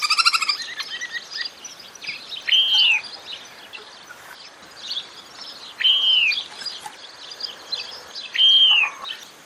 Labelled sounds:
Suiriri Flycatcher (Suiriri suiriri)
- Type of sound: call, song
- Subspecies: suiriri
- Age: adult
- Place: Parque Estadual do Esphinillo Barra do Quaraí, Brazil
- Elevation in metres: 70
- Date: 2021-11-03 15:59